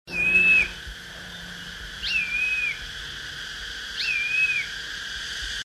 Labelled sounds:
Grey-streaked Honeyeater (Ptiloprora perstriata)
- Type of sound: call
- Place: Lake Habbema trek, Snow Mountains, Papua, Indonesia
- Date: 2002-06-16 09:00